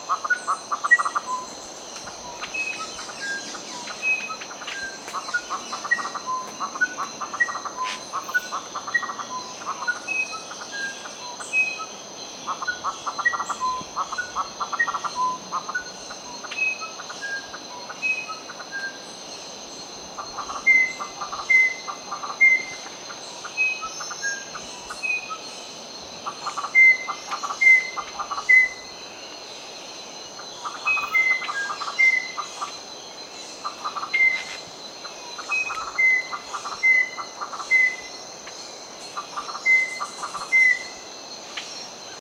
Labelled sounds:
Song Wren (Cyphorhinus phaeocephalus)
- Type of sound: song